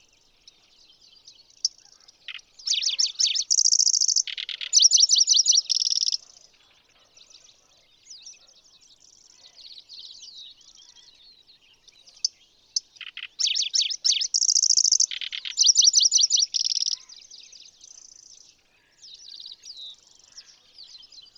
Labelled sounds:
Pallas's Grasshopper Warbler (Helopsaltes certhiola)
- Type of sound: song